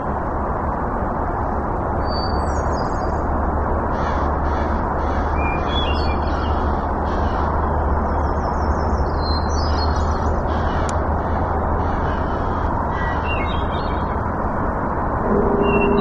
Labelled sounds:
Hermit Thrush (Catharus guttatus)
- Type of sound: song